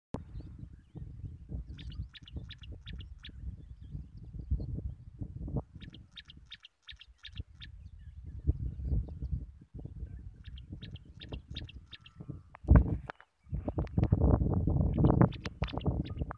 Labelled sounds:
Grey-backed Camaroptera (Camaroptera brevicaudata)
- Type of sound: call
- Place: Nanja dam, Monduli, Arusha Region, Tanzania
- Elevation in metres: 1400
- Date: 2018-12-08 13:27